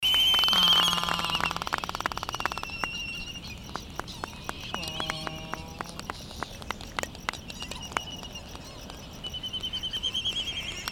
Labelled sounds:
Laysan Albatross (Phoebastria immutabilis)
- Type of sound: bill clappering, call, song
- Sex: female, male
- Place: Sand Island Midway Atoll, United States
- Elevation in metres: 10
- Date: 2012-03-14 05:00
- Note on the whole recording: Laysan albatross group dancing ... open mic with furry table tennis bat as a baffle ... five of five